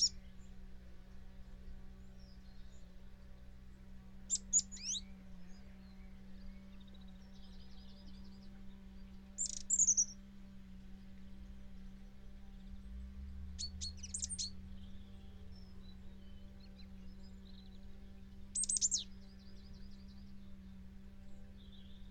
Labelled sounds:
Goldcrest (Regulus regulus)